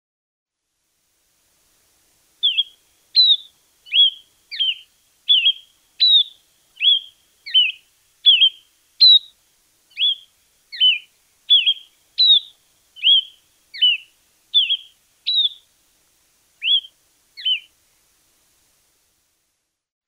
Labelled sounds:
Yellow-bridled Finch (Melanodera xanthogramma)
- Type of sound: song
- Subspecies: barrosi
- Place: Estancia 25 de Mayo (La Seccion), El Calafate, Santa Cruz, Argentina
- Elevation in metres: 25
- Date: 2008-12-20